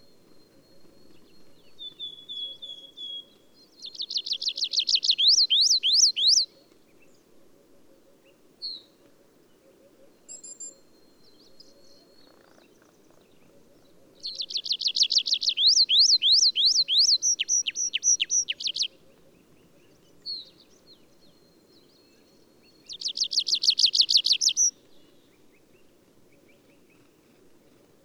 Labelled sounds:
Tree Pipit (Anthus trivialis)
- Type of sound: song